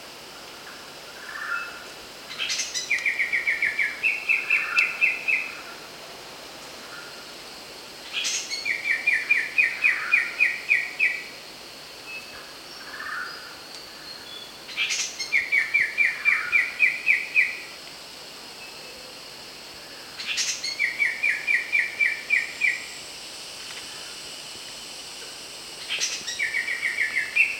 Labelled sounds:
Penan Bulbul (Alophoixus ruficrissus)
- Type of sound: call, song
- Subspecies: ruficrissus
- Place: Sabah; Kinabalu National Park, Liwagu River trail, Malaysia
- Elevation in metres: 1700
- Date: 1982-11-13 13:30
- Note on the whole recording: A few birds in lower storey of forest